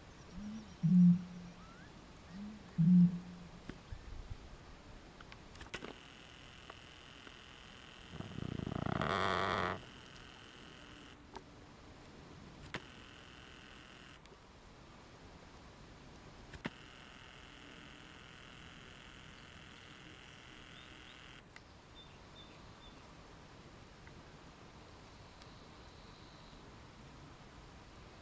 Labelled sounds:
Eurasian Bittern (Botaurus stellaris)
- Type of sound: song